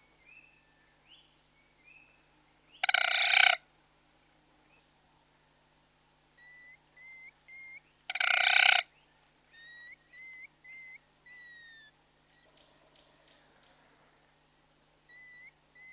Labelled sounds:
African Broadbill (Smithornis capensis)
- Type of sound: song